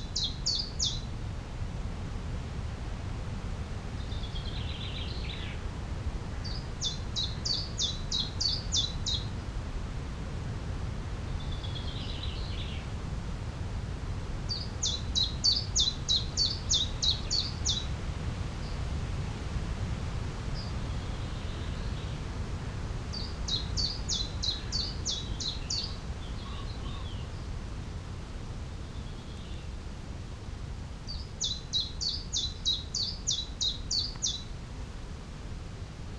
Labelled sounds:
Common Chiffchaff (Phylloscopus collybita)
- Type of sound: song